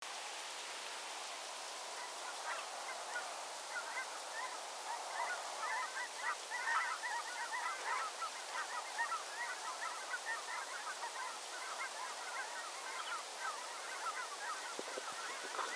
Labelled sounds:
Cackling Goose (Branta hutchinsii)
- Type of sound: call
- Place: NW Reeder Rd, Canal, Access, Sauvie Island, Multnomah County, Oregon, United States
- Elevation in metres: 10
- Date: 2019-11-06 14:59